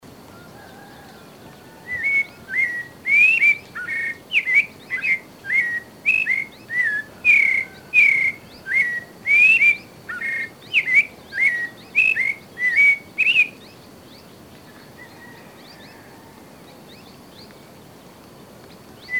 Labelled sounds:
Ecuadorian Thrush (Turdus maculirostris)
- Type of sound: song
- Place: Chimborazo: above (S) Huigra, Ecuador
- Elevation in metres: 1350
- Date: 2015-03-08 05:45